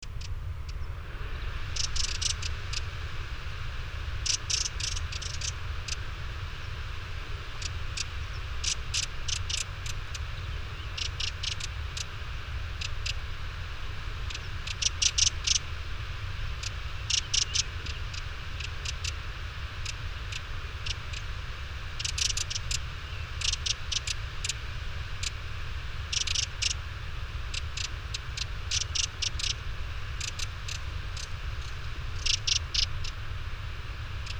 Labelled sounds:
Redwing (Turdus iliacus)
- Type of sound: alarm call
- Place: Tana, Finnmark, Norway
- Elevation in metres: 80
- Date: 2004-06-17